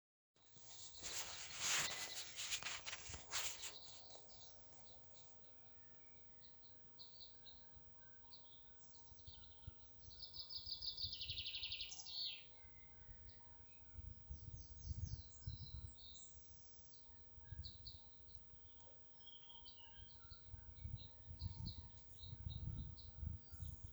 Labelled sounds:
Red Crossbill (Loxia curvirostra)
- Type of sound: call, flight call
- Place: Great Britain (near Aberbeeg), Blaenau Gwent, Wales, United Kingdom
- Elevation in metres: 320
- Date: 2020-05-12 11:00